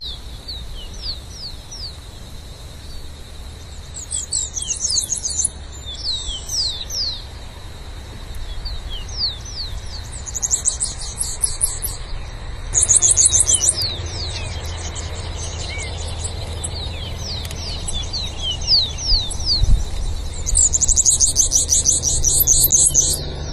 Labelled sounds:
Grassland Yellow Finch (Sicalis luteola)
- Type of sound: song
- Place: San Javier, Rio Negro, Uruguay
- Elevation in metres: 0
- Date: 2011-09-22 09:30